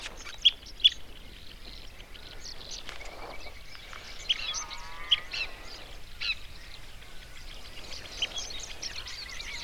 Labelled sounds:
Collared Plover (Charadrius collaris)
- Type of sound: call
- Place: Mostardas area, Rio Grande do Sul, Brazil
- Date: 2005-08-03 08:00
- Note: ID certainty 100%. (Archiv. tape 379 side B track 21 seq. A)